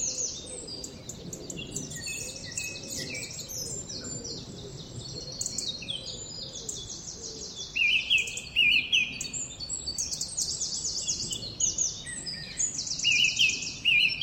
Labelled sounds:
Song Thrush (Turdus philomelos)
- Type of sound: song